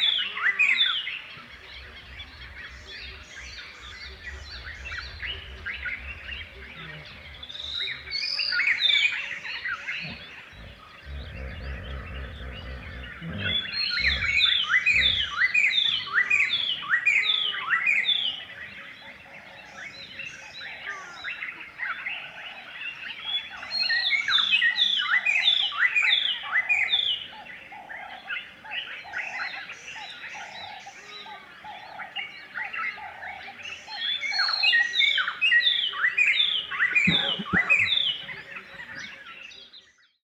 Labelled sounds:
White-browed Robin-Chat (Cossypha heuglini)
- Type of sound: song